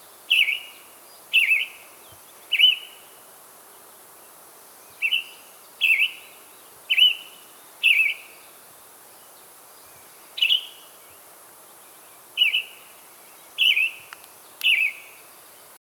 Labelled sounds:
Western Tanager (Piranga ludoviciana)
- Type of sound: song